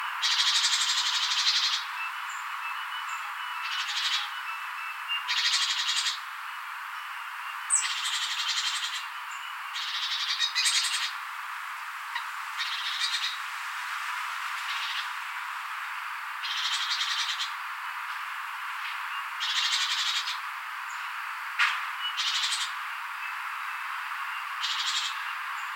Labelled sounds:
Great Tit (Parus major)
- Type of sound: alarm call
- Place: Augsburg, Vogelmauer 13, Germany
- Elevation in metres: 480
- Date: 2016-01-06 09:30